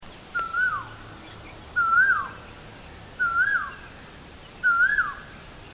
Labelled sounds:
Asian Koel (Eudynamys scolopaceus)
- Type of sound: song
- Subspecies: scolopaceus
- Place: Kalapet, Villupuram, Tamil Nadu, India
- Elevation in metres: 30
- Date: 2014-05-02 18:00
- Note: Was the recording modified significantly? No Habitat: Degraded Scrub Forest